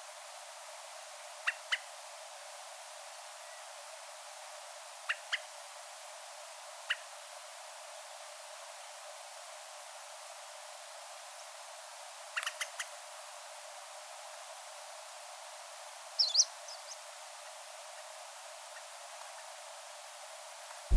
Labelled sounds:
Black-throated Thrush (Turdus atrogularis)
- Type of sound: call